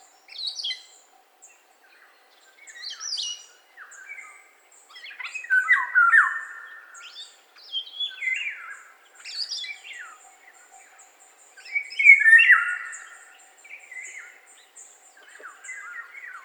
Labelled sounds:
Eurasian Golden Oriole (Oriolus oriolus)